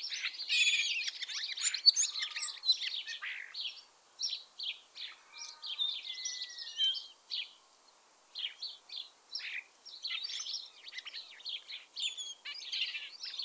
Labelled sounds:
Common Starling (Sturnus vulgaris)
- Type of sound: song